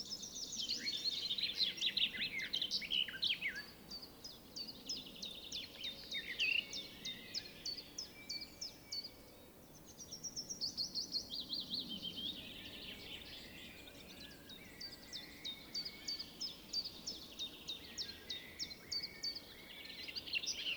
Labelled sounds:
Garden Warbler (Sylvia borin)
- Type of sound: song